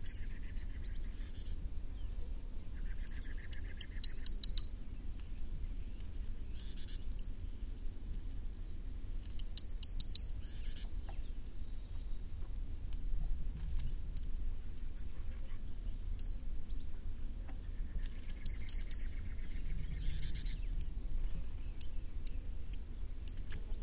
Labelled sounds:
Pyrrhuloxia (Cardinalis sinuatus)
- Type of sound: call